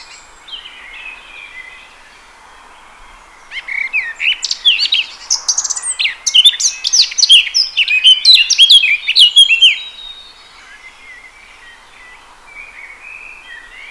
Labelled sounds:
Eurasian Blackcap (Sylvia atricapilla)
- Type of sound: song